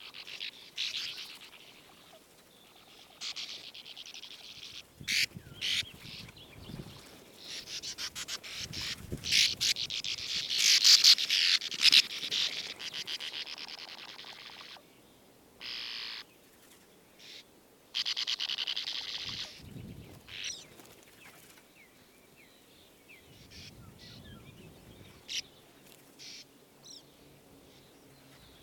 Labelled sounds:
Sand Martin (Riparia riparia)